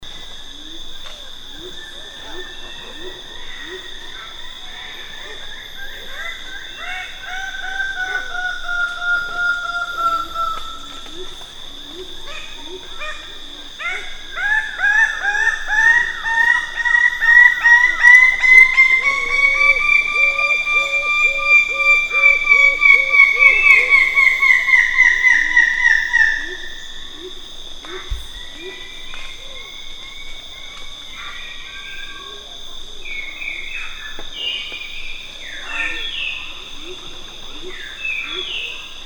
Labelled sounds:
Lesser Bird-of-paradise (Paradisaea minor)
- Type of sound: call
- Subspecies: minor
- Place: Keki Lodge area, Madang Province, Papua New Guinea
- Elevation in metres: 850
- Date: 2015-07-30 13:17